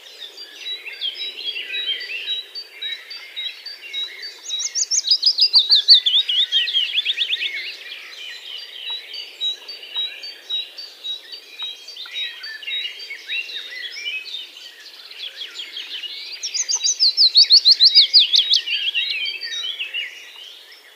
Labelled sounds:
Willow Warbler (Phylloscopus trochilus)
- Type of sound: song